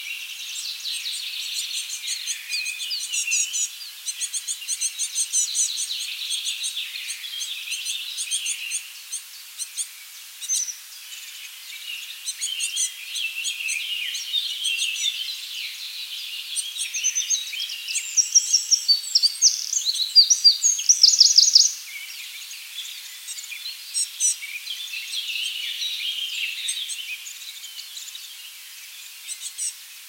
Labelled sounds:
Eurasian Blue Tit (Cyanistes caeruleus)
- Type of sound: call